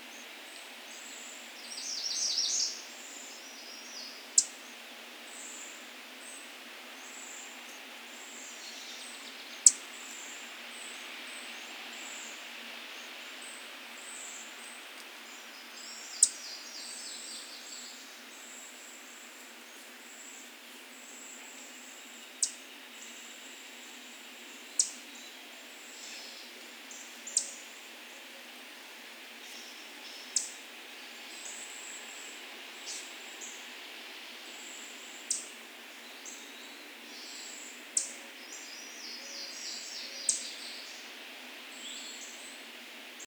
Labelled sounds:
Northern Parula (Setophaga americana)
- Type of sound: call